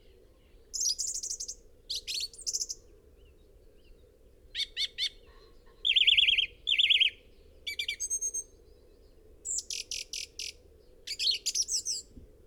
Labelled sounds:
Song Thrush (Turdus philomelos)
- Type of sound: song